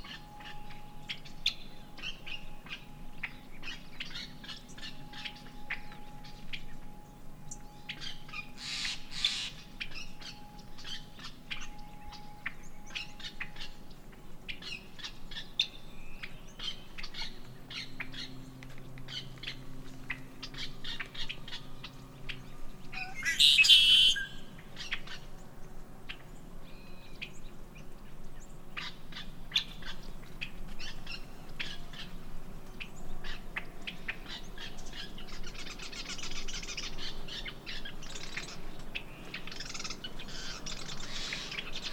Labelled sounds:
Red-winged Blackbird (Agelaius phoeniceus)